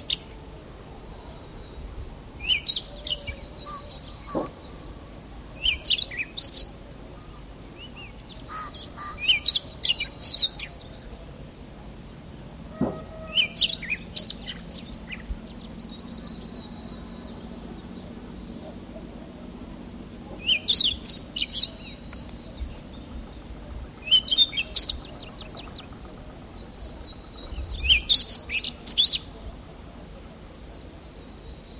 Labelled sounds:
Chinese Rubythroat (Calliope tschebaiewi)
- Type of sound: song